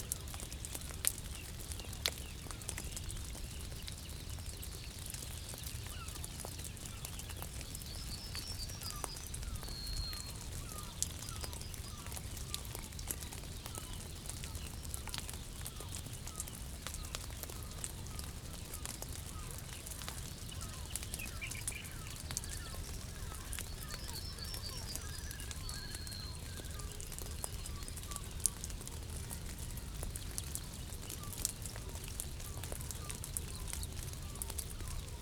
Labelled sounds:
Vega Gull (Larus vegae)